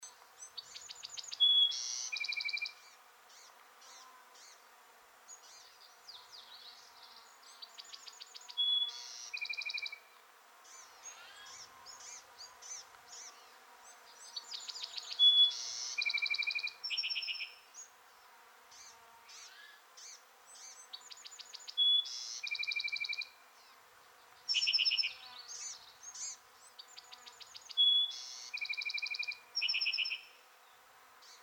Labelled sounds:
Bewick's Wren (Thryomanes bewickii)
- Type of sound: song
- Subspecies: eremophilus
- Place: Haiwee Creek, Inyo County, United States
- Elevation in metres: 1500
- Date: 1995-06-25 06:00
- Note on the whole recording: eremophilus per Grinnel & Miller, p. 333, east side of Sierra N of Walker Creek